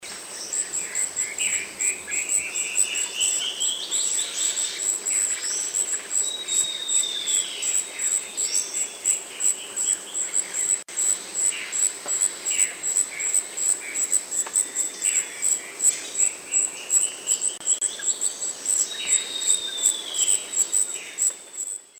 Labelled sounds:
Saturnine Antshrike (Thamnomanes saturninus)
- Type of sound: song
- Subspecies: saturninus
- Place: Guajará-Mirim, RO. c.20 km SE of Pakaas Palafitas Lodge, Brazil
- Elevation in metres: 130
- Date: 2003-03-30 11:51